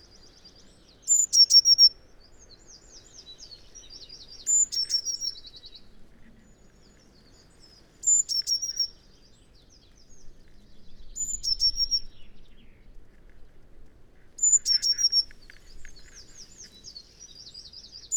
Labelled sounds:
Eurasian Blue Tit (Cyanistes caeruleus)
- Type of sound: call